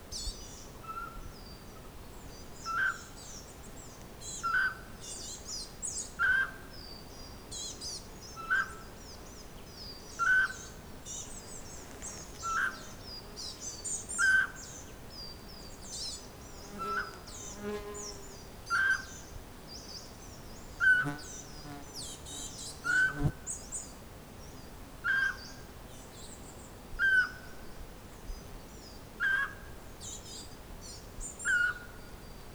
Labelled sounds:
Eurasian Pygmy Owl (Glaucidium passerinum)
- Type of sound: song